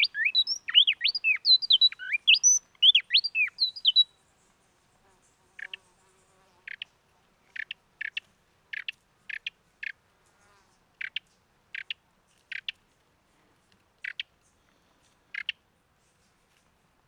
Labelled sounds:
Hermit Wood Wren (Henicorhina anachoreta)